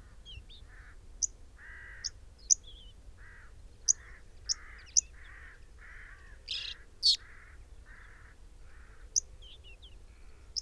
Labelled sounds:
Corn Bunting (Emberiza calandra)
- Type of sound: call